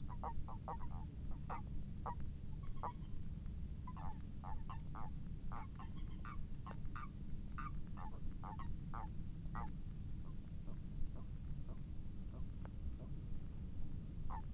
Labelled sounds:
Common Toad (Bufo bufo)
- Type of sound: advertisement call